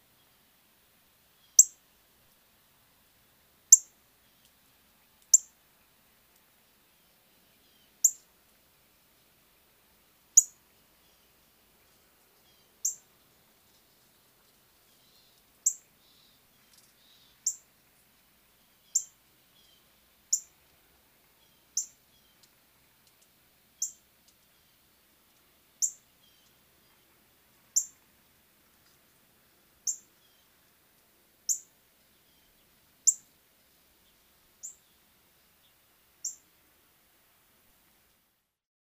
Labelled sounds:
Northern Cardinal (Cardinalis cardinalis)
- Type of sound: call